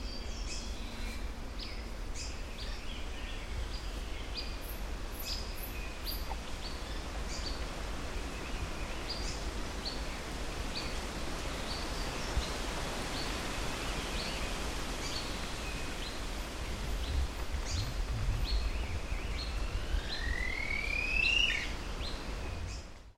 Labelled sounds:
Russet-winged Spadebill (Platyrinchus leucoryphus)